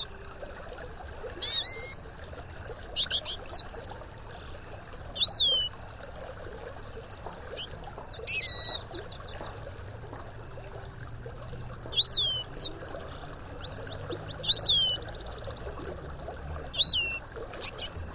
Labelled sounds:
Lesser Goldfinch (Spinus psaltria)
- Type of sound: call